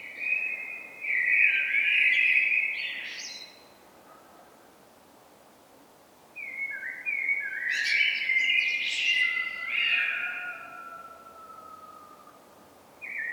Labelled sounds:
Common Blackbird (Turdus merula)